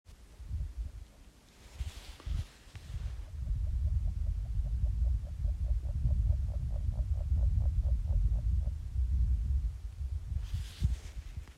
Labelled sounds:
Agile Frog (Rana dalmatina)
- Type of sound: advertisement call
- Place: Horní Stropnice, České Budějovice District, South Bohemian Region, Czech Republic
- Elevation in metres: 550
- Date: 2024-03-05 02:12